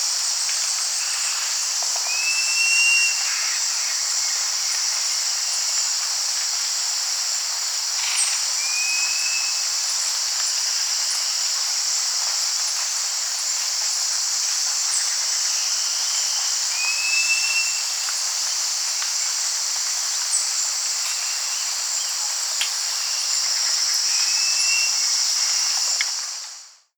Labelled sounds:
Crested Eagle (Morphnus guianensis)
- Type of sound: call
- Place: Sani Lodge, Sucumbíos, Ecuador
- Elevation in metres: 240
- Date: 2019-05-08 09:30